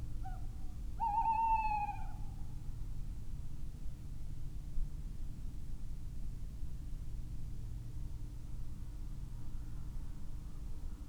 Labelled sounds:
Tawny Owl (Strix aluco)